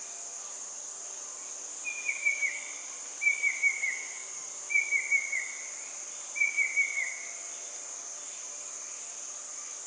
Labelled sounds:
Banded Bay Cuckoo (Cacomantis sonneratii)
- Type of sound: song
- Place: Khao Yai NP, Thailand
- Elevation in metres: 750
- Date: 2023-03-16 06:30